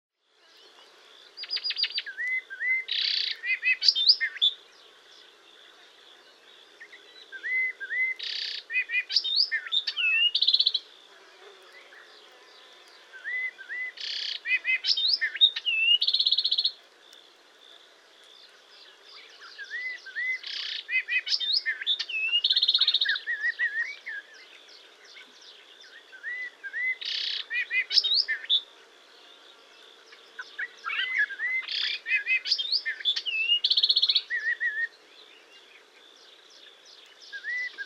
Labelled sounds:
Mountain Yellow Warbler (Iduna similis)
- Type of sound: song
- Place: Plains around Chelinda, Nyika NP, Malawi
- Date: 2017-12-11 09:00